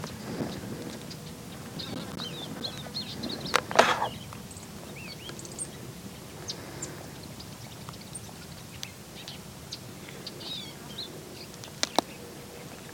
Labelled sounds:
Palestine Sunbird (Cinnyris osea)
- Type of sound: song, subsong
- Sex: male
- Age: adult
- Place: Amram's Pillars, Israel
- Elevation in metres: 320
- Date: 2020-01-13 16:30